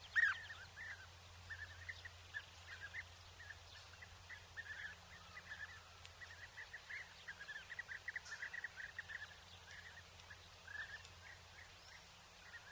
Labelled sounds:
European Bee-eater (Merops apiaster)